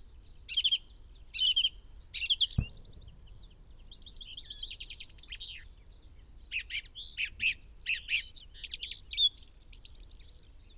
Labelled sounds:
Song Thrush (Turdus philomelos)
- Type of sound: song